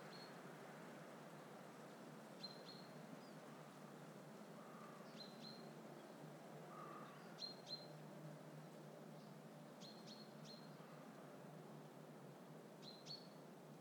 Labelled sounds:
Common Chaffinch (Fringilla coelebs)
- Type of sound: call